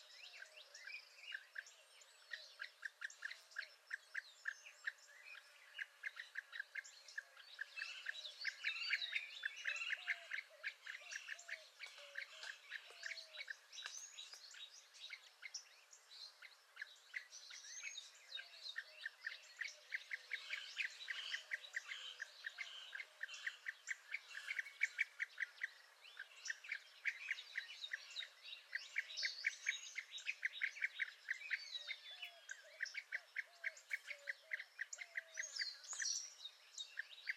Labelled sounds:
Brown-crested Flycatcher (Myiarchus tyrannulus)